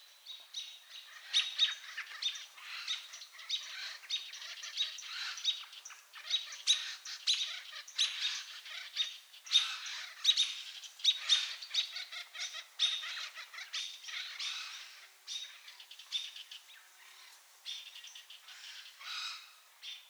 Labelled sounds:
Acorn Woodpecker (Melanerpes formicivorus)
- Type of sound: alarm call